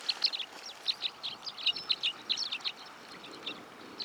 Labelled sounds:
Tawny Pipit (Anthus campestris)
- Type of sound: flight call
- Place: Arrondissement de Bastia (near Rogliano), Haute-Corse, Corsica, France
- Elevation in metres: 10
- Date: 2023-04-28 18:00